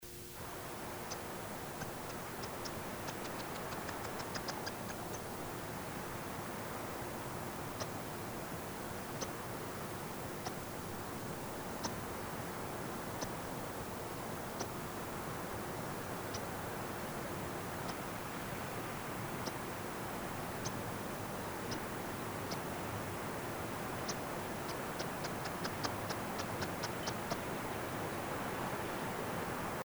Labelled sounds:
Rusty-crowned Tit-Spinetail (Leptasthenura pileata)
- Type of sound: call
- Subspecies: cajabambae
- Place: Lima: near Pueblo Quichas north of Oyón, Peru
- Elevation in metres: 3980
- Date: 1987-02-24
- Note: Ref. tape 1B 373-382